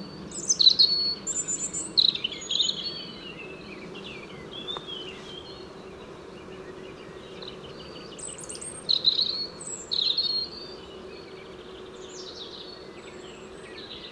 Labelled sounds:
European Robin (Erithacus rubecula)
- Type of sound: song